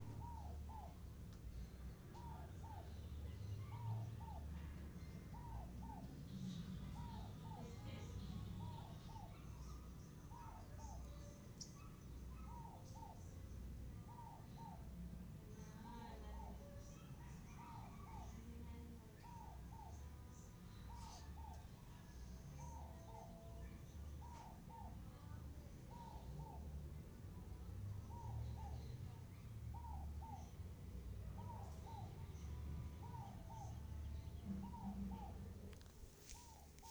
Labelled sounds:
Inca Dove (Columbina inca)
- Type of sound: call
- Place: Xochimilco (near Mexico City), Mexico City, Mexico
- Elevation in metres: 2200
- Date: 2023-02-18 08:00